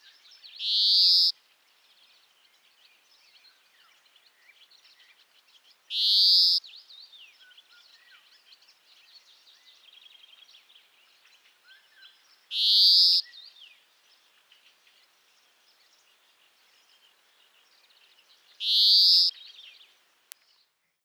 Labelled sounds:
European Greenfinch (Chloris chloris)
- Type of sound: call